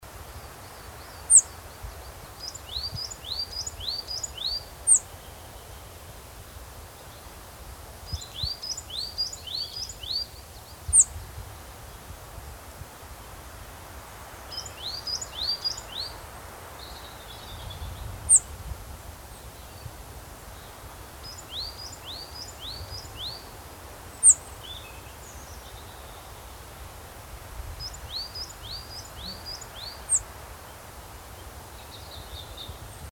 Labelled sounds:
Rock Bunting (Emberiza cia)
- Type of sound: alarm call
- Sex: male
- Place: Parador de Gredos, Spain
- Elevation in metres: 1600
- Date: 2014-04-07 14:05
- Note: Presumably near nest. Female came up but did not vocalise. Pine forest